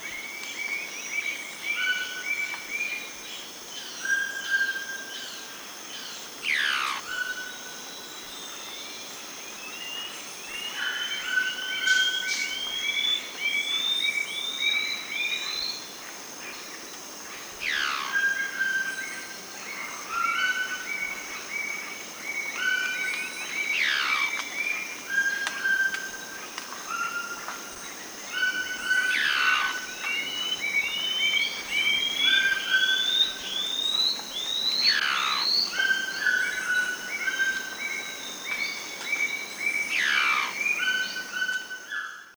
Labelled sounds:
White-cheeked Antbird (Gymnopithys leucaspis)
- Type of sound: call
- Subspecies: lateralis
- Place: São Gabriel da Cachoeira, Amazonas, Brazil
- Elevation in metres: 70
- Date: 1998-12-17 07:15